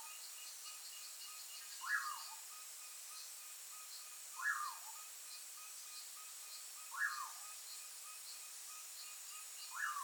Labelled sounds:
Pauraque (Nyctidromus albicollis)
- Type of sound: song